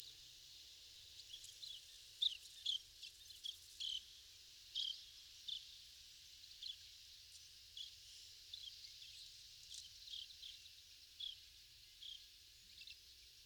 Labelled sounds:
Baird's Sandpiper (Calidris bairdii)
- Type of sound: flight call
- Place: Iztapalapa (near Ciudad de México), Ciudad de México, Mexico
- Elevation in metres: 2200
- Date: 2020-09-07 08:30